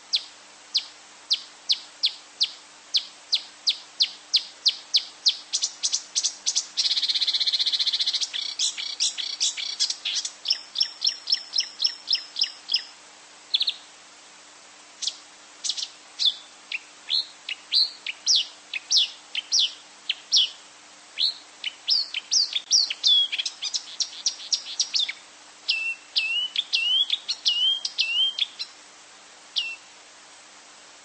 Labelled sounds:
Marsh Warbler (Acrocephalus palustris)
- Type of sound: song